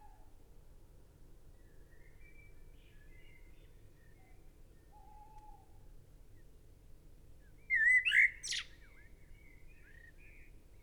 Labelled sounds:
Common Blackbird (Turdus merula)
- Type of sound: song